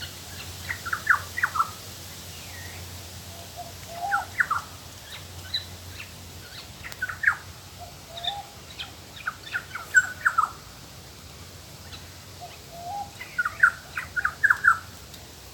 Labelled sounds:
Green Oriole (Oriolus flavocinctus)
- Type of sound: song
- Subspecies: flavocinctus
- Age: adult
- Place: Charles Darwin University, Darwin Municipality, Northern Territory, Australia
- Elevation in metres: 10
- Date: 2021-04-15 15:48